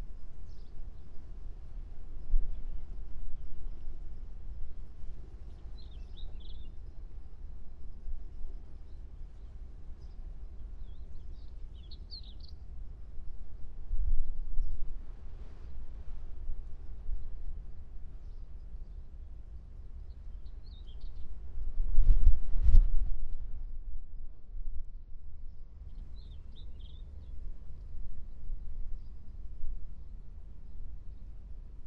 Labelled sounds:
Black Wheatear (Oenanthe leucura)
- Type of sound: song